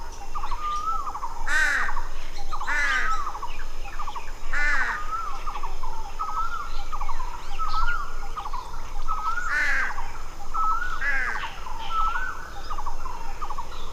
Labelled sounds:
Eastern Jungle Crow (Corvus levaillantii)
- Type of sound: call